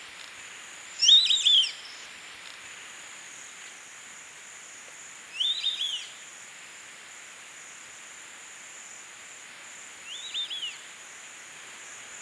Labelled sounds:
White-faced Whistling Duck (Dendrocygna viduata)
- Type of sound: flight call
- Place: Rio Sucuriú, Três Lagoas, Mato Grosso do Sul, Brazil
- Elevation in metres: 290
- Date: 1994-04-02 18:30
- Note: DCB 044-21